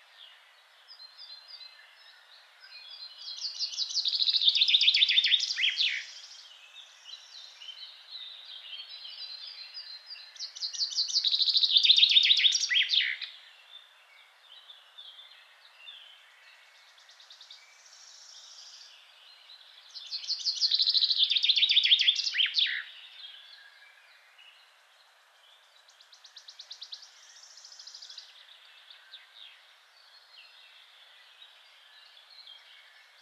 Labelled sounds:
Common Chaffinch (Fringilla coelebs)
- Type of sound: song